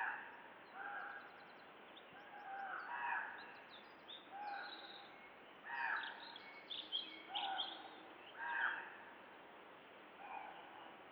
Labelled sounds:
Northern Raven (Corvus corax)
- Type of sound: begging call